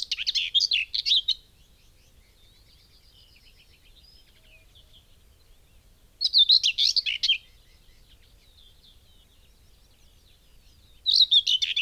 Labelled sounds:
Common Whitethroat (Curruca communis)